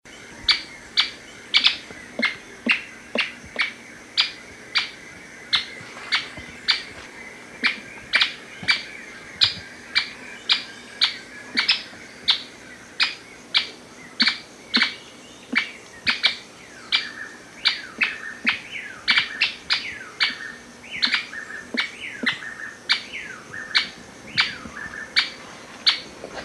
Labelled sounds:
Straight-billed Woodcreeper (Dendroplex picus)
- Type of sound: call
- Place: Rio Manuel Alves Pequeno, Goiatins, Tocantins, Brazil
- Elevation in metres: 175
- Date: 2004-05-07 9:45
- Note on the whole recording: DCB 475-8